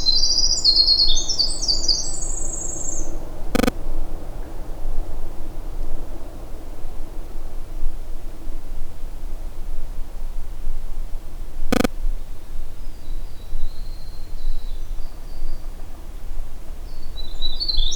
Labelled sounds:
Winter Wren (Troglodytes hiemalis)
- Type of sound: song